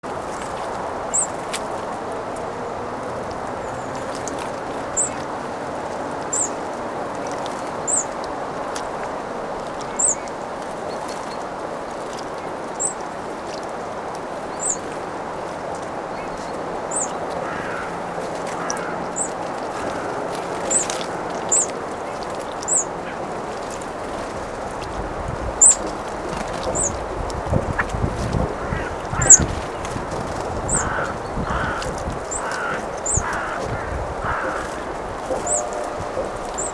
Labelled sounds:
Hawfinch (Coccothraustes coccothraustes)
- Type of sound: call
- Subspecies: coccothraustes
- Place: Cheboksary, gorod Cheboksary, Chuvashia Republic, Russian Federation
- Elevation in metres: 150
- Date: 2015-01-05 12:30